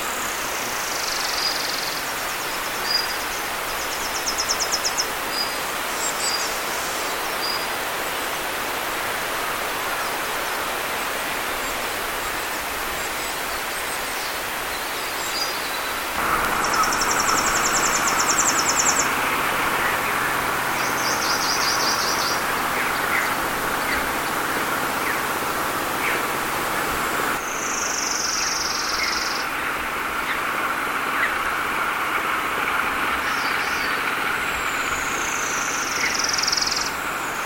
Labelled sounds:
Buff-barred Warbler (Phylloscopus pulcher)
- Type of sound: song